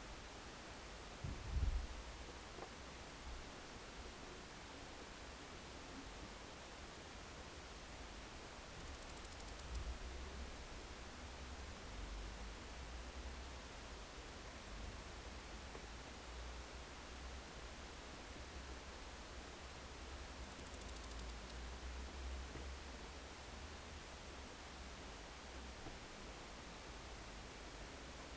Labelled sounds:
Andros Bright Bush-cricket (Poecilimon klausgerhardi)
- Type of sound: calling song